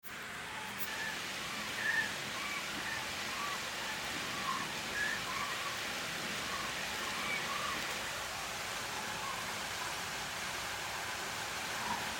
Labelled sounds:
Common Crane (Grus grus)
- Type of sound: flight call
- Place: Langgewann, Heidelberg, Baden-Württemberg, DE, Germany
- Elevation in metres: 110
- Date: 2023-11-17 13:45
- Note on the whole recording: Huge flock migrating south